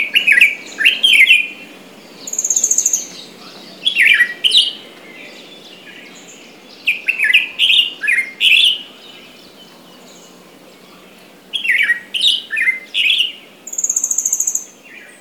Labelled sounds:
Red-whiskered Bulbul (Pycnonotus jocosus)
- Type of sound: song